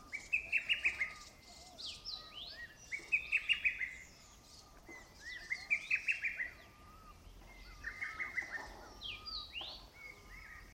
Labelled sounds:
Lesser Cuckoo (Cuculus poliocephalus)